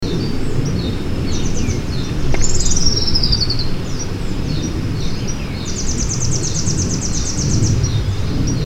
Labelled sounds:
Sichuan Treecreeper (Certhia tianquanensis)
- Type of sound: song
- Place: Tang Jia He Nature Reserve, Sichuan, China
- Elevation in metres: 2400
- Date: 2012-06-18 15:00